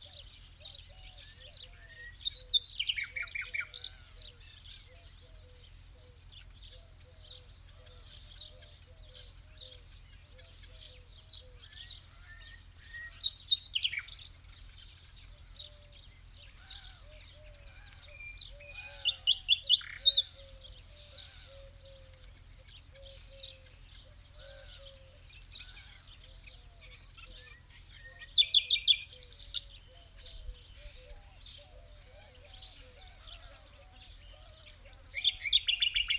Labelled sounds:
Common Nightingale (Luscinia megarhynchos)
- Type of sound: song